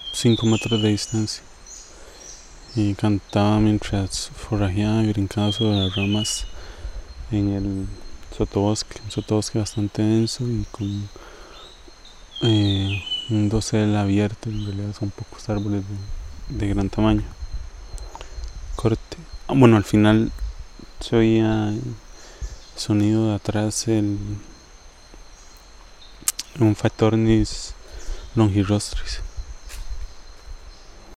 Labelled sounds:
White-breasted Wood Wren (Henicorhina leucosticta)
- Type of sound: call